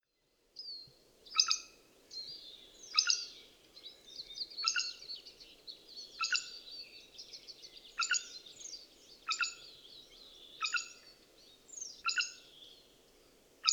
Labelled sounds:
Great Grey Shrike (Lanius excubitor)
- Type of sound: song
- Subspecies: excubitor
- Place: Stensjön, Bjuråker, Hälsingland, Sweden
- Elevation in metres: 340
- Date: 2021-05-13 08:58
- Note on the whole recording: Recorded: General observations: Old-growth northern coniferous forest (Stensjön Nature Reserve), mostly Scots pine and dense stands of Norway spruces. Next to a mire. The shrike sings from the top of a spruce. Clear skies. Temperature: 15°C/59 °F. No wind. Recording remarks: Two types of double-notes are present in the song. At e.g. 0:04 and 0:09.3 the sound ranges between 0.5 and 7 kHz. From 1:05.7 and onwards the sound ranges between 1.8 and 6 KHz. From 0:50.3 and 10 seconds onwards the two type of sounds are sung alternately. Same individual as recorded in XC647984, a recording including a double-note type with frequence ranges 2 to 10 kHz, and XC647994, a recording with a whistling-type of song. Other distinguishable species: Sound classification and rendering: Svensson, Mullarney and Zetterström, 2009, Collins Bird Guide, Second Edition, HarperCollinsPublishers Recording equipment: Dodotronic Hi-sound Stereo AOL Parabolic Microphone, Sony PCM-A10 Recorder